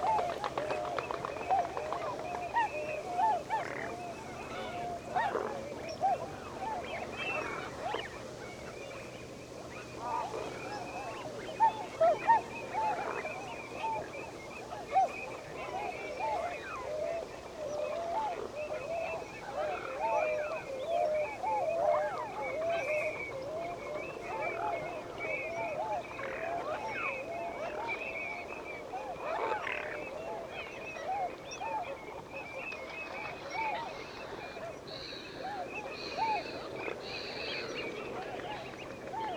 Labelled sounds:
Tundra Swan (Cygnus columbianus)